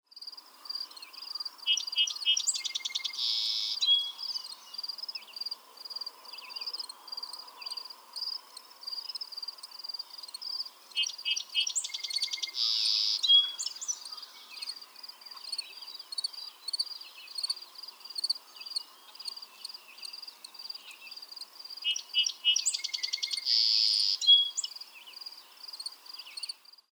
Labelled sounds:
Song Sparrow (Melospiza melodia)
- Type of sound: song
- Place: Powerscourt, Le Haut-Saint-Laurent, Québec, Canada
- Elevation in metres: 100
- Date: 2016-06-05 07:20